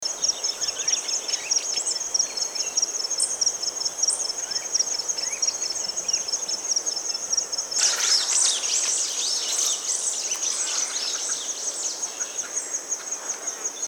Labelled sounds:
Chestnut-backed Sparrow-Weaver (Plocepasser rufoscapulatus)
- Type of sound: call
- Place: Malawi - Vwaza Marsh NP, north entrance, nr Rumphi, Northern Region, Malawi
- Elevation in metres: 1200
- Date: 2015-11-30 06:46